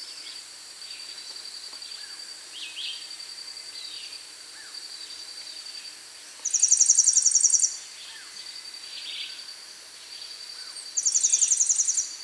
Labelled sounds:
Temminck's Seedeater (Sporophila falcirostris)
- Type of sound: song